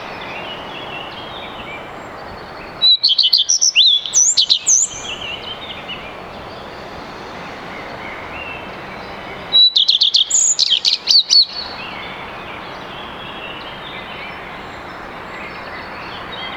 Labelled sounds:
Common Redstart (Phoenicurus phoenicurus)
- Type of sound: song